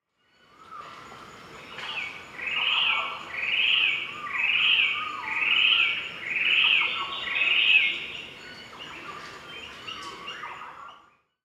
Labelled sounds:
Varied Triller (Lalage leucomela)
- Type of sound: song
- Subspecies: yorki
- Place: Old Coen Track, Iron Range National Park, Queensland, Australia
- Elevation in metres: 40
- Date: 2018-08-27 08:30